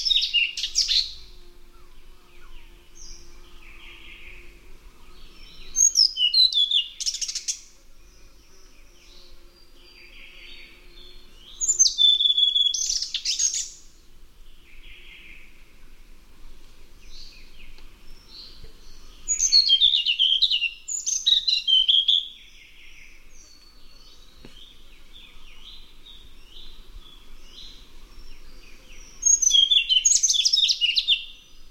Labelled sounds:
Hainan Blue Flycatcher (Cyornis hainanus)
- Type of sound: song